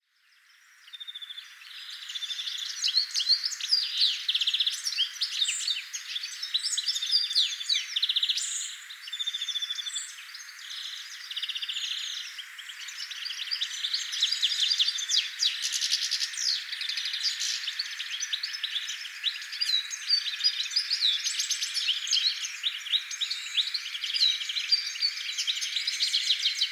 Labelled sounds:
European Goldfinch (Carduelis carduelis)
- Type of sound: call, song
- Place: Fiskarsinmäki, Lasilaakso, Espoo, Uusimaa, Finland
- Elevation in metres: 0
- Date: 2017-03-17 14:23